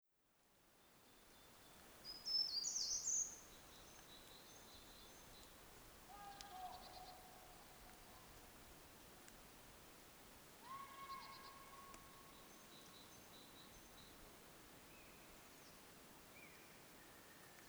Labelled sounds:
Short-toed Treecreeper (Certhia brachydactyla)
- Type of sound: song
- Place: Naturpark Stromberg-Heuchelberg, Baden-Württemberg, Germany
- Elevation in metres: 280
- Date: 2016-03-13
- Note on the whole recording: Deciduous forest, late morning